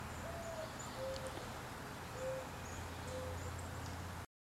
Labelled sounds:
Mourning Dove (Zenaida macroura)
- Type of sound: song
- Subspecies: carolinensis
- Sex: male
- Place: Massachusetts (near Concord), Middlesex County, Massachusetts, United States
- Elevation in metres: 50
- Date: 2017-02-25 08:30